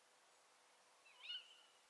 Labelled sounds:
Tawny Owl (Strix aluco)
- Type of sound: call
- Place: Augan, Morbihan, Bretagne, France
- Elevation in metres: 90
- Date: 2018-10-19 07:30
- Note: low frequences filter <500Hz